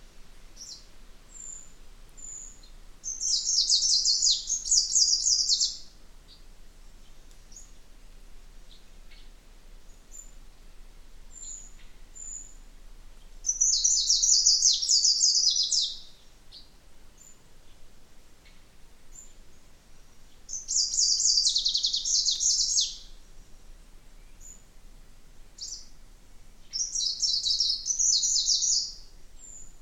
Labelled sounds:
Greenish Warbler (Phylloscopus trochiloides)
- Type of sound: song